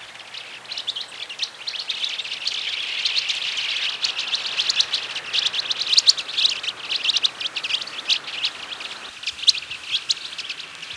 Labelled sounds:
Rufous-banded Miner (Geositta rufipennis)